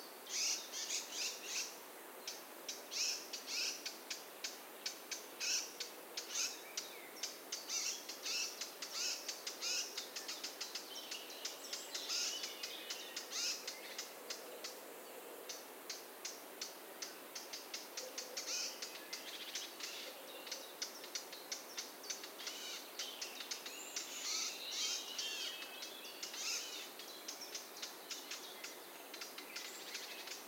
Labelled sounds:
Eurasian Blackcap (Sylvia atricapilla)
- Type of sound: alarm call
- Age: adult
- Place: Dubrava, Brescki rajon, Brest Region, Belarus
- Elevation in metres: 160
- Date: 2023-07-03 19:29
- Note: Another mystery for me. There is a blackcap (vertical thin lines), but there's another bird (more wide vertical lines)